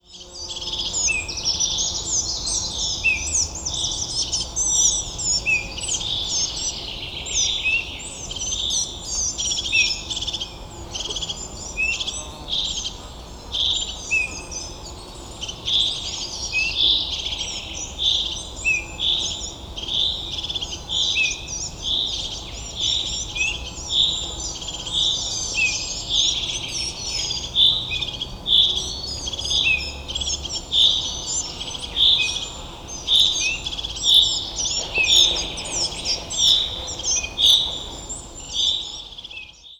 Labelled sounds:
Eurasian Bullfinch (Pyrrhula pyrrhula)
- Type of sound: call
- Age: adult
- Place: Tirano, Provincia di Sondrio, Lombardia, Italy
- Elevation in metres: 1500
- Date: 2021-06-05 11:52